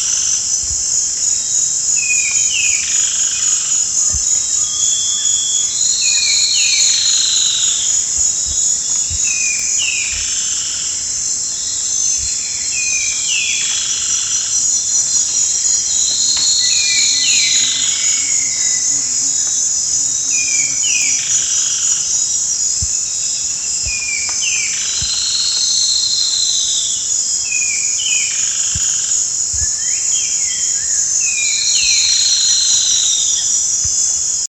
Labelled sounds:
Eastern Woodhaunter (Automolus subulatus)
- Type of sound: song